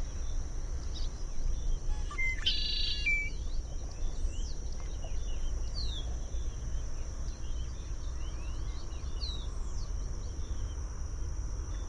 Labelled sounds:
Red-winged Blackbird (Agelaius phoeniceus)